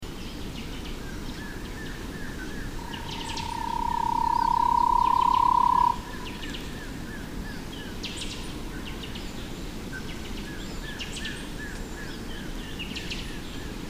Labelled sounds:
White-breasted Tapaculo (Eleoscytalopus indigoticus)
- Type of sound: song
- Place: Intervales State Park. Carmo road, Brazil
- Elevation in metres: 900
- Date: 2002-08-13 08:10